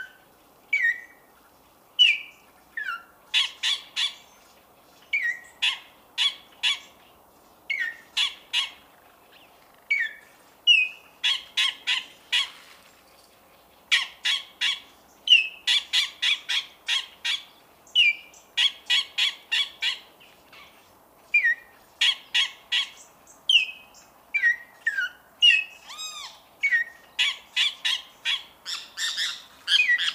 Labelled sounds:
Altamira Oriole (Icterus gularis)
- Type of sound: call